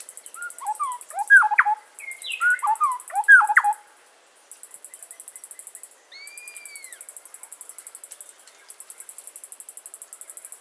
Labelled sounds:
Black-bellied Wren (Pheugopedius fasciatoventris)
- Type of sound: song
- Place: Mana Dulce, Cundinamarca, Colombia
- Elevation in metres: 380
- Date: 2020-05-24 17:00